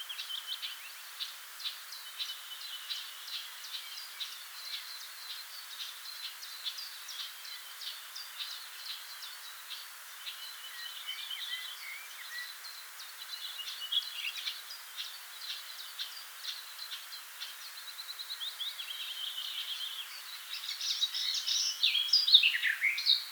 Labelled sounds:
Garden Warbler (Sylvia borin)